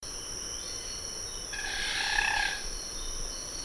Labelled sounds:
African Broadbill (Smithornis capensis)
- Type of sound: song
- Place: Bwindi Impenetrable National Park, Kanungu, Western Region, Uganda
- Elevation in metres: 1800
- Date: 2020-03-07 10:30